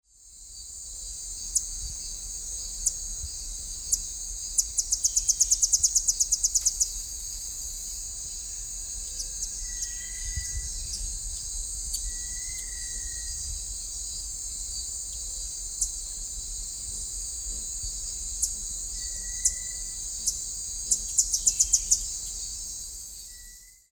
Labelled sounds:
Golden-hooded Tanager (Stilpnia larvata)
- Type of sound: call, subsong
- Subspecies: fanny
- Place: Esmeraldas: Playa de Oro, village and vicinity, Río Santiago, Ecuador
- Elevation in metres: 60
- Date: 1997-11-26